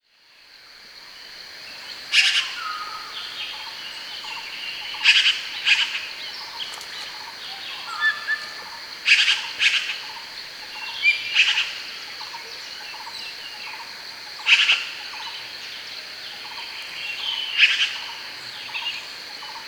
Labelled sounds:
Red-billed Blue Magpie (Urocissa erythroryncha)
- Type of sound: call
- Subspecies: magnirostris
- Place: Thikhong Substation, Thung Yai Naresuan Wildlife Sanctuary, Thailand
- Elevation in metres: 800
- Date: 2017-04-17 07:45
- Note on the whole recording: individual not clearly seen - just a rather long-tailed bird vaguely seen flying off through upper-storey of secondary forest